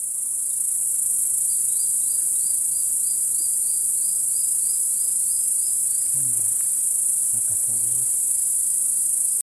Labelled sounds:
Swallow-tailed Kite (Elanoides forficatus)
- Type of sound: call
- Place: Montaña El Jilguero, Opatoro, Honduras
- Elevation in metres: 1770
- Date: 2012-07-12